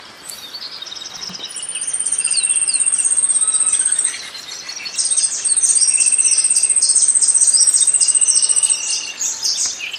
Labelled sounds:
Gilded Sapphire (Hylocharis chrysura)
- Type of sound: song
- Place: Bagé, State of Rio Grande do Sul, Brazil
- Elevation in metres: 240
- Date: 2021-11-06 6:14